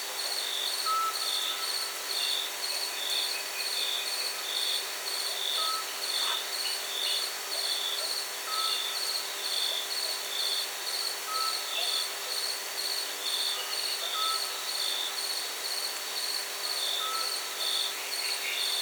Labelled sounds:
Eurasian Scops Owl (Otus scops)
- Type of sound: song